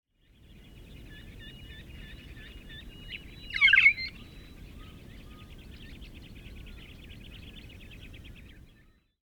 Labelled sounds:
Black-faced Cuckooshrike (Coracina novaehollandiae)
- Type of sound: call
- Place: Paroo Darling National Park, New South Wales, Australia
- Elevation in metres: 120
- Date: 2020-08-24 07:00